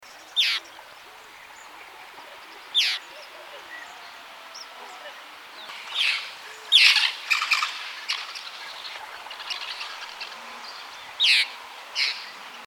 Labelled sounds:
South African Cliff Swallow (Petrochelidon spilodera)
- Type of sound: flight call
- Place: Wakkerstroom Marsh, Pixley Ka Seme Local Municipality, Eastvaal District Council, Mpumalanga, South Africa
- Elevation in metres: 1800
- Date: 2019-11-05 06:13